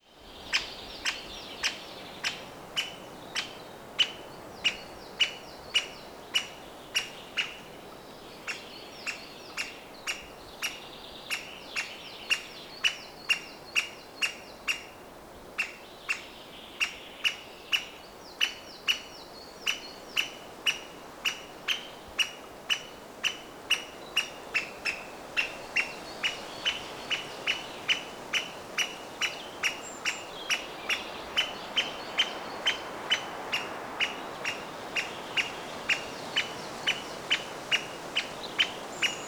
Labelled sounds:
Great Spotted Woodpecker (Dendrocopos major)
- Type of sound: alarm call
- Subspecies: pinetorum
- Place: Saint-Agnan-en-Vercors, Drôme, Rhône-Alpes, France
- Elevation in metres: 1400
- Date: 2015-06-19 20:00
- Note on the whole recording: Alarm calls of an adult because of my presence close to its nest